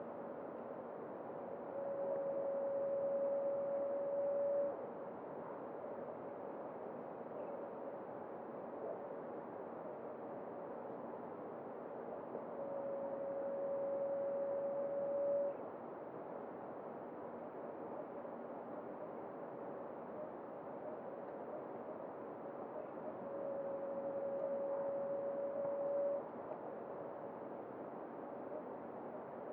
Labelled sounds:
Buff-spotted Flufftail (Sarothrura elegans)
- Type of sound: call
- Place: Grahamstown, Western District, Eastern Cape, South Africa
- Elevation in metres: 600
- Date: 2019-07-29 23:00
- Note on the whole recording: Bird heard calling in the middle of the night in a wooded suburban garden on a warm winter's night